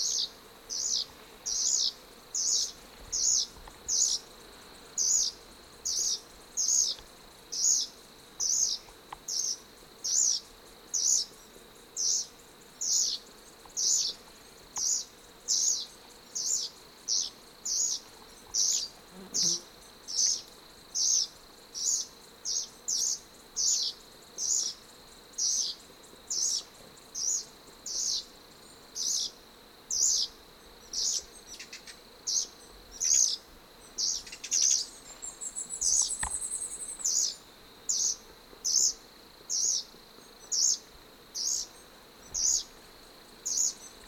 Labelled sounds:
Mountain Wren (Troglodytes solstitialis)
- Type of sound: call